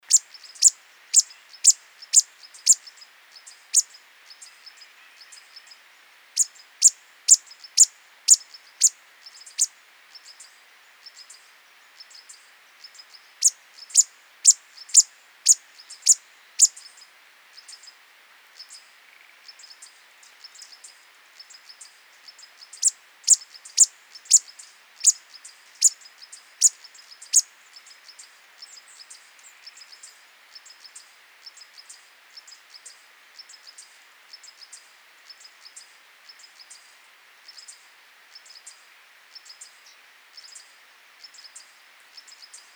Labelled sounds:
Sparkling Violetear (Colibri coruscans)
- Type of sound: song
- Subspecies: coruscans
- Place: ProAves hostel, Manaure, Cesar, Colombia
- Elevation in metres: 2600
- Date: 2022-11-10 17:12